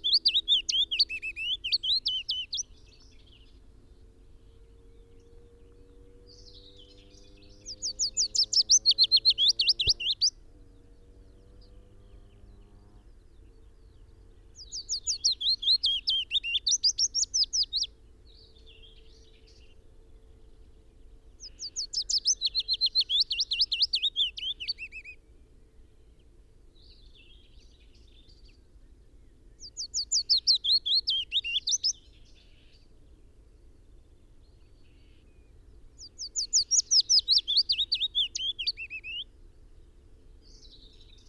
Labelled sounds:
Willow Warbler (Phylloscopus trochilus)
- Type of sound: song